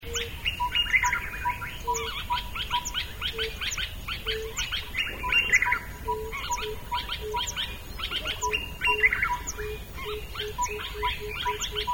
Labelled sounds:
Yellow-rumped Tinkerbird (Pogoniulus bilineatus)
- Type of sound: call
- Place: Franklin Park, South Africa
- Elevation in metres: 900